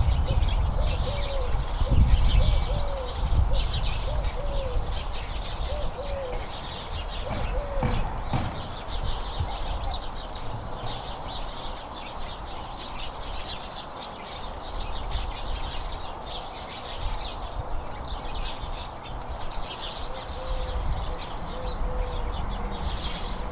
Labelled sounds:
House Sparrow (Passer domesticus)
- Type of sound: call